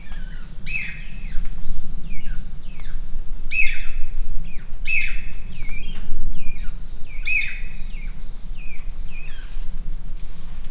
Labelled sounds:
Scarlet-rumped Cacique (Cacicus microrhynchus)
- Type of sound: song
- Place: Rio Caña, Ngäbe-Buglé, Panama
- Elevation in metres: 0
- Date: 2018-09-30 10:50